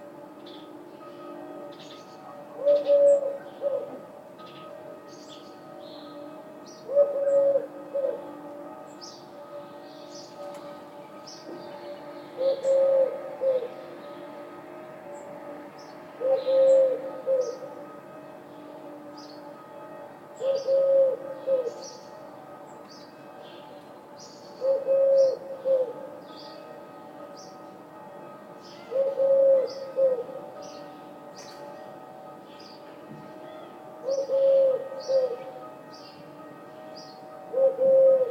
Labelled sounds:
Eurasian Collared Dove (Streptopelia decaocto)
- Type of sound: song